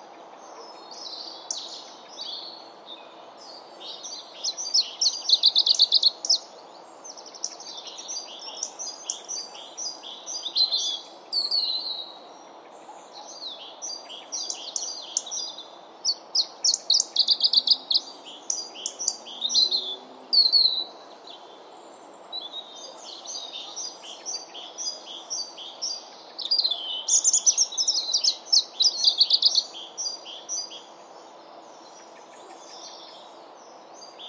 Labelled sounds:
Iberian Chiffchaff (Phylloscopus ibericus)
- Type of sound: subsong